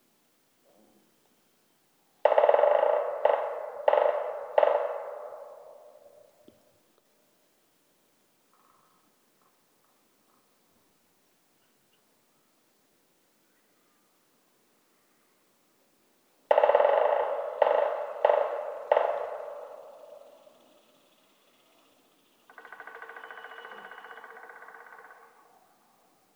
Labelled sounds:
Williamson's Sapsucker (Sphyrapicus thyroideus)
- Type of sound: drumming
- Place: Highland Snow Park, Okanogan National Forest, Okanogan Co., Washington, United States
- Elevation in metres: 1200
- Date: 2016-03-26 07:00
- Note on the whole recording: Bird drumming at first light in mixed conifer/deciduous forest. The intervals between drumming was shortened and the recording lightly cleaned